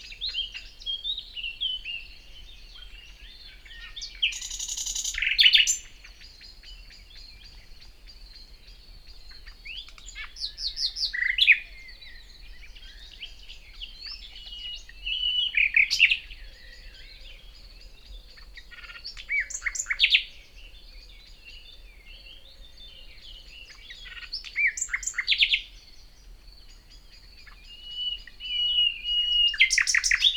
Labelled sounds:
Common Nightingale (Luscinia megarhynchos)
- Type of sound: song